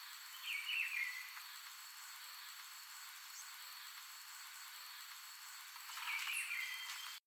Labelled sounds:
Rufous-browed Peppershrike (Cyclarhis gujanensis)
- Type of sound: song
- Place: Pacoti, Ceará, Brazil
- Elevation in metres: 750
- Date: 2019-07-16 09:00